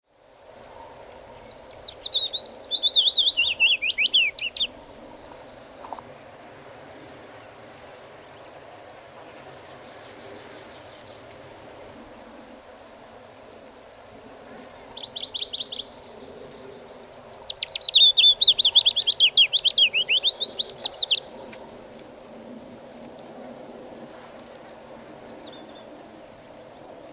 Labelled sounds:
Willow Warbler (Phylloscopus trochilus)
- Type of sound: song
- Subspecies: yakutensis
- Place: Ugolnye Kopi, Anadyrskiy rayon, Chukotskiy, Russian Federation
- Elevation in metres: 20
- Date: 2017-06-21 14:00
- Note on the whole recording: Singing from a low metal wire in open tundra country west of Kopi city